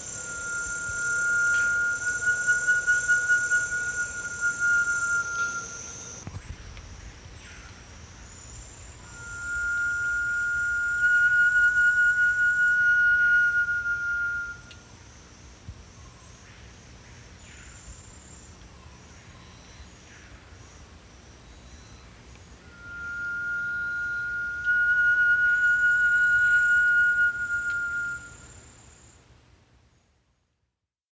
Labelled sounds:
Brazilian Tinamou (Crypturellus strigulosus)
- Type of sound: song